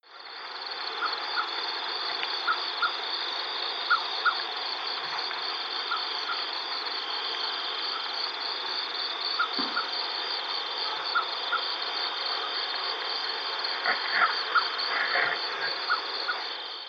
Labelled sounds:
Nubian Nightjar (Caprimulgus nubicus)
- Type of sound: song
- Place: Dead Sea Region, Be'er Sheva, South District, Israel
- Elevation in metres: -350
- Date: 2016-04-09 20:40